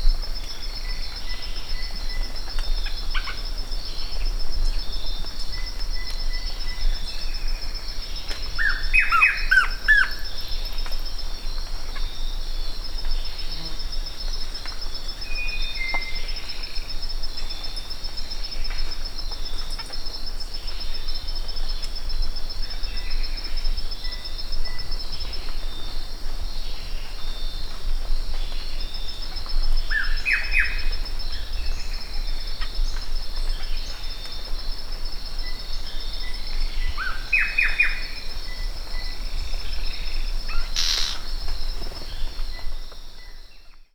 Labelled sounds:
Blackish Antbird (Cercomacroides nigrescens)